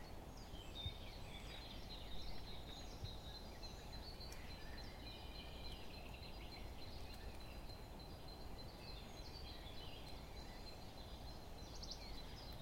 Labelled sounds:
Eurasian Blackcap (Sylvia atricapilla)
- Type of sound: alarm call